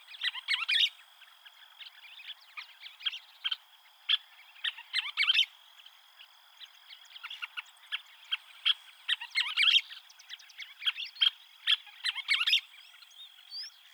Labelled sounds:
Scissor-tailed Flycatcher (Tyrannus forficatus)
- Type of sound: dawn song